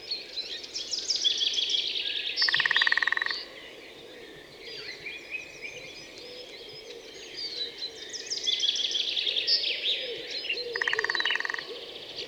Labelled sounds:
Eurasian Three-toed Woodpecker (Picoides tridactylus)
- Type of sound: drumming
- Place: Bellefontaine, Jura, Bourgogne-Franche-Comté, France
- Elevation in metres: 1300
- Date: 2021-04-19 06:30